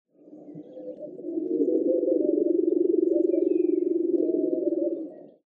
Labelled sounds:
Common Buttonquail (Turnix sylvaticus)